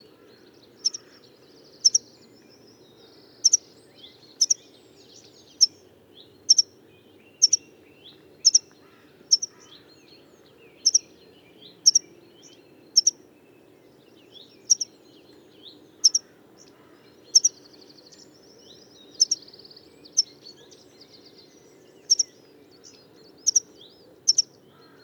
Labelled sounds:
Meadow Pipit (Anthus pratensis)
- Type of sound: alarm call
- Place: Harwood Forest, Northumberland, England, United Kingdom
- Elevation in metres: 280
- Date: 2019-06-02 07:30